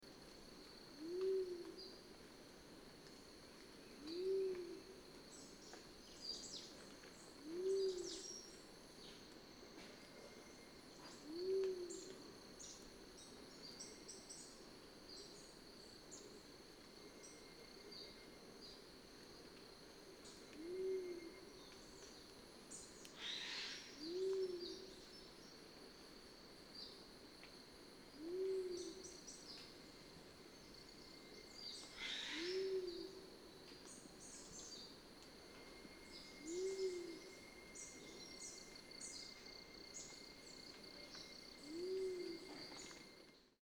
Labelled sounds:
White-bibbed Fruit Dove (Ptilinopus rivoli)
- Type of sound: song
- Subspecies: bellus
- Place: Arfak Mountains, Vogelkop, Papua, Indonesia
- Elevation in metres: 1400
- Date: 2014-12-24 12:52